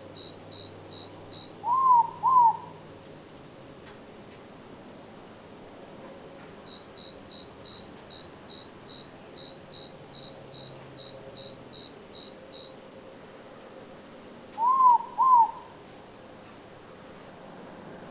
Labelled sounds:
Morepork (Ninox novaeseelandiae)
- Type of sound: call